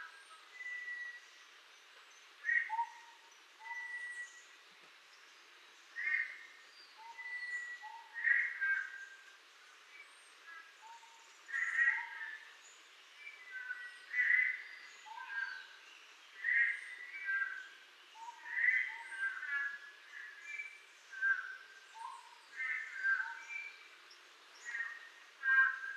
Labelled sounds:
Blue-throated Motmot (Aspatha gularis)
- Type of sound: call